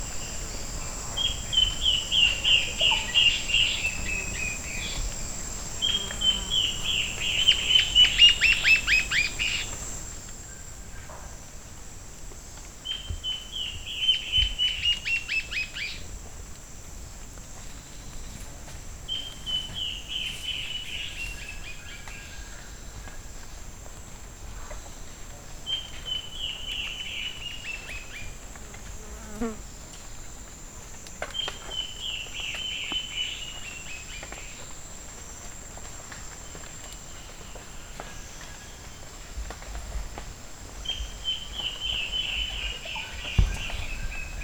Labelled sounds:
Peruvian Warbling Antbird (Hypocnemis peruviana)
- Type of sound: song
- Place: Brazil
- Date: 2009-04-14
- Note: track T2085